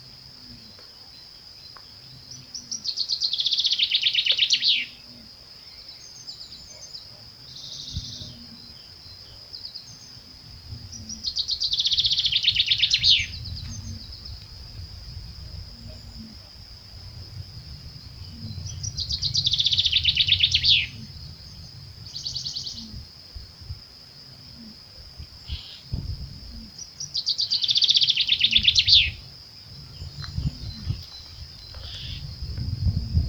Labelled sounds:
Common Chaffinch (Fringilla coelebs)
- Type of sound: song